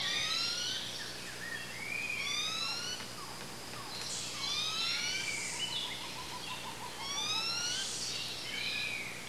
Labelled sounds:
Black-headed Nightingale-Thrush (Catharus mexicanus)
- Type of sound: call
- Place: Rancho El Cielo, Tamaulipas, Mexico
- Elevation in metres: 1000
- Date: 2000-06-04 12:00
- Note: ID certainty 100%. (Archiv. tape 103 side A track 29 seq. A)